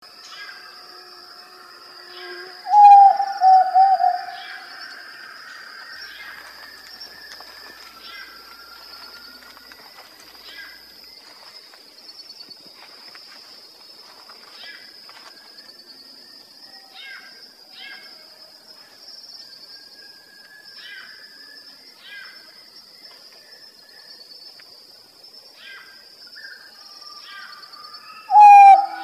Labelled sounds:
Yellow-legged Tinamou (Crypturellus noctivagus)
- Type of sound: song
- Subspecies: noctivagus
- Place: Reserva Volta Velha, Itapoá, SC, Brazil
- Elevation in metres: 0
- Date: 2010-02-01 07:00